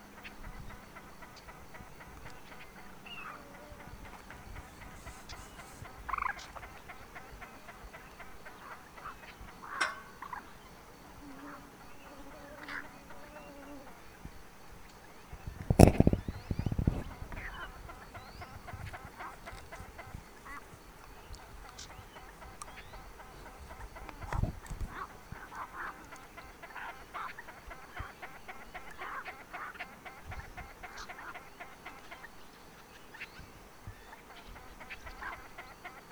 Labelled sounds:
African Snipe (Gallinago nigripennis)
- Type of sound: call